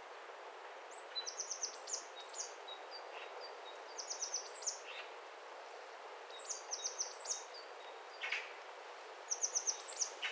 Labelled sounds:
Eurasian Blue Tit (Cyanistes caeruleus)